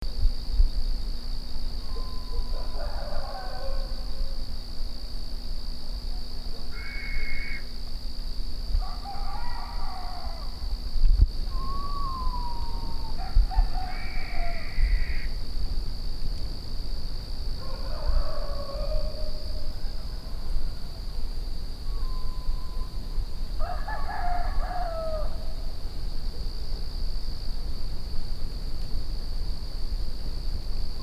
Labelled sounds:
American Barn Owl (Tyto furcata)
- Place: Distrito Metropolitano de Quito, Pichincha, Parroquia Nanegalito, Nueva Granada, Hacienda Los Yumbos, Ecuador
- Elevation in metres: 1600
- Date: 2020-07-11 05:38